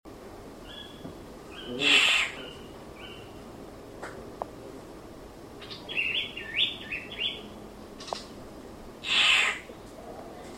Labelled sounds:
Victoria's Riflebird (Ptiloris victoriae)
- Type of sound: call
- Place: Cassowary House, Kuranda, Queensland, Australia
- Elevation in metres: 360
- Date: 2014-10-22 07:30
- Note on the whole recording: This is similar to but much quieter and less raucous than the display call, it seems to be a simply a contact call given when foraging